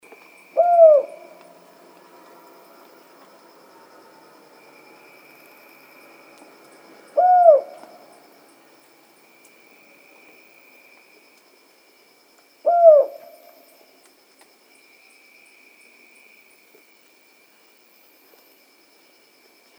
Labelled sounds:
Rufous-banded Owl (Strix albitarsis)
- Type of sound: call
- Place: ECOAN Lodge, Abra Patricia, San Martin, Peru
- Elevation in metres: 2200
- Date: 2013-06-30 04:00
- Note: Natural calls from an unseen bird at lodge clearing pre-dawn